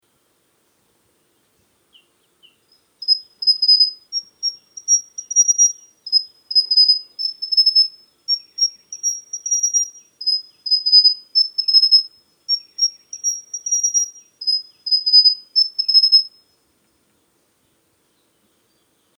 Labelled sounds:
Spotted Elachura (Elachura formosa)
- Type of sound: song
- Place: Below Bompu Camp Eagles Nest at 1200 m, India
- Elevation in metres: 1300
- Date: 2019-04-23 16:30